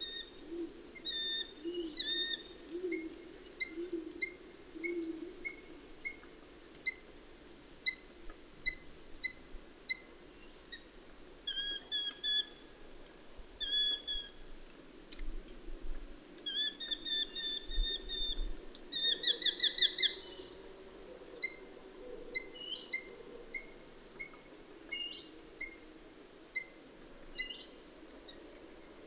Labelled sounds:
Eurasian Hobby (Falco subbuteo)
- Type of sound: song